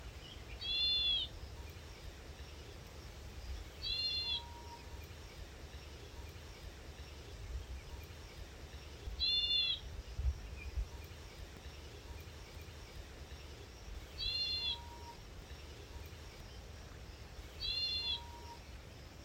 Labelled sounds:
Yellow-bellied Prinia (Prinia flaviventris)
- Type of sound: call
- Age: adult
- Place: Hong Kong, Yuen Long District, New Territories, China
- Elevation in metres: 50
- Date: 2021-06-18 11:00